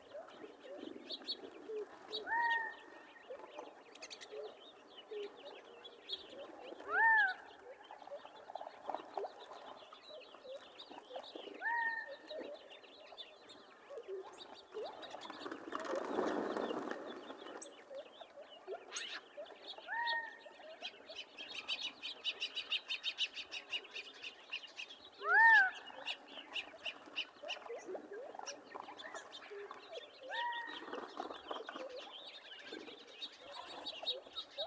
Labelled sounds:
Gambel's Quail (Callipepla gambelii)